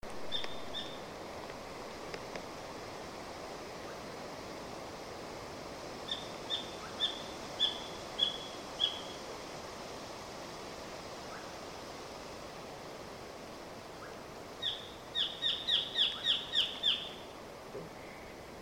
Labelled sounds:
Graceful Honeyeater (Microptilotis gracilis)
- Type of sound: call
- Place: Rainforest Camp, Iron Range National Park, Cape York Peninsula, Queensland, Australia
- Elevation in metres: 40
- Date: 2018-10-04 08:00
- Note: Scold of nominate race, rather different to that of imitatrix from further south, though both give the "plik" type call